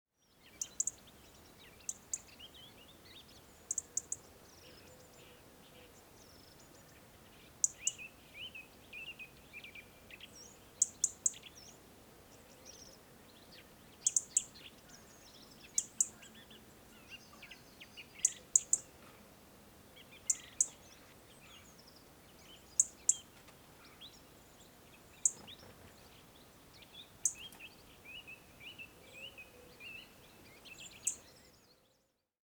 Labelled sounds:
European Robin (Erithacus rubecula)
- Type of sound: call
- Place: Cordes-sur-Ciel, Tarn, Occitanie, France
- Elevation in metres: 280
- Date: 2023-03-03 07:25